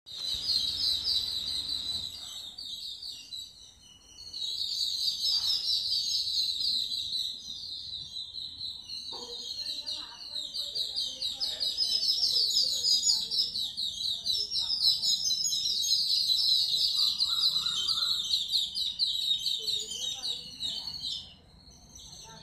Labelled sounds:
Yellow-billed Babbler (Argya affinis)
- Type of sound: aberrant, call
- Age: adult
- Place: Thrikaripur, Kannur, Kerala, India
- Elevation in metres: 10
- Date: 2020-04-08 10:00
- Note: There were at least 5-7 adult yellow-billed babblers. Same sequence of call like that of jungle babbler but lighter sound